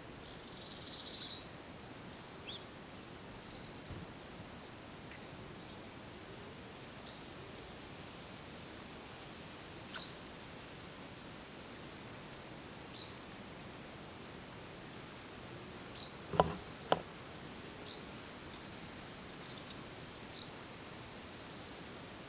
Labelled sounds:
Grey Wagtail (Motacilla cinerea)
- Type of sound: call